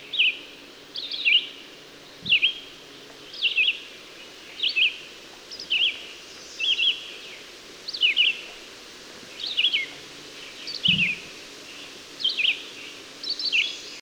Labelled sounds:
Red-eyed Vireo (Vireo olivaceus)
- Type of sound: song